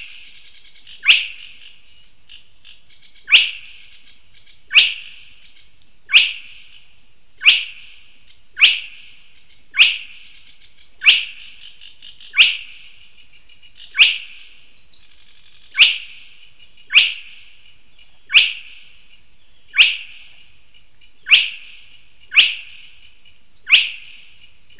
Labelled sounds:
Spotted Crake (Porzana porzana)
- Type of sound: song